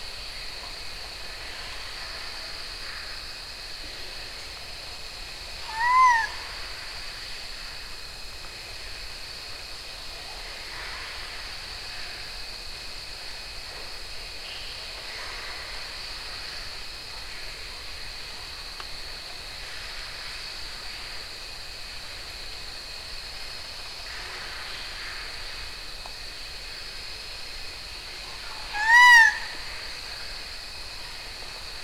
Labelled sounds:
Black-banded Owl (Strix huhula)
- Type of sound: call